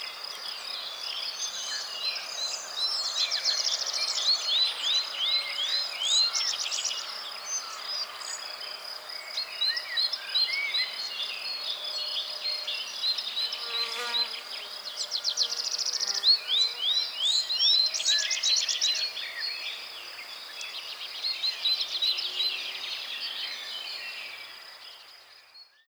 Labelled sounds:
Tree Pipit (Anthus trivialis)
- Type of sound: song